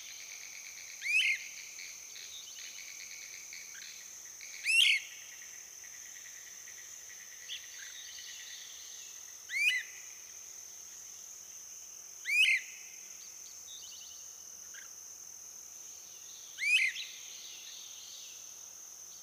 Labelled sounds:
Great Crested Flycatcher (Myiarchus crinitus)
- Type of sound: dawn song